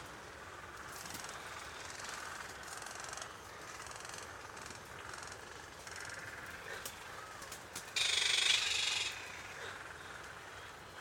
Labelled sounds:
Black Noddy (Anous minutus)
- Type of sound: call